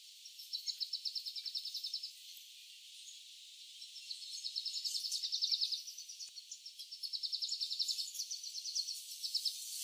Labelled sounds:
Rufous-capped Warbler (Basileuterus rufifrons)
- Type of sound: song
- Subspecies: caudatus
- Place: Hunter Canyon, Cochise County, Arizona, United States
- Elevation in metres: 1900
- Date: 2015-06-05 18:15
- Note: Two individuals. Breeding in canyon